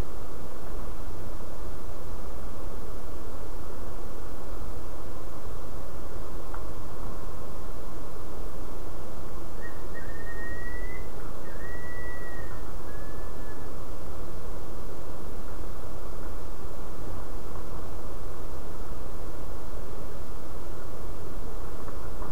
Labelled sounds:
Western Striolated Puffbird (Nystalus obamai)
- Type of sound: song